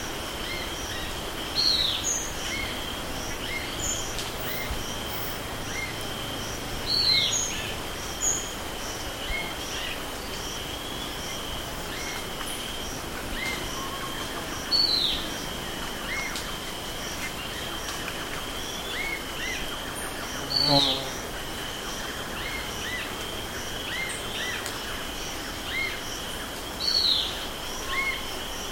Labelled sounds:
Amazonian Scrub Flycatcher (Sublegatus obscurior)
- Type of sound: call
- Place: Bagre, State of Pará, Brazil
- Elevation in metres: 20
- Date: 2015-06-29 10:00